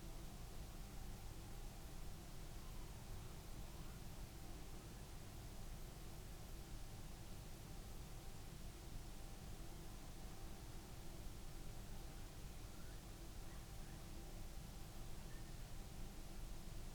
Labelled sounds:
Tawny Owl (Strix aluco)